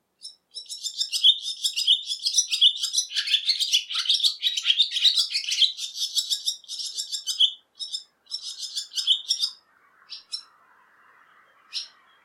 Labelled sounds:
Barn Swallow (Hirundo rustica)
- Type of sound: song
- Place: Guerlédan, Côtes-d'Armor, Bretagne, France
- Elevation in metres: 130
- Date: 2021-04-28 18:30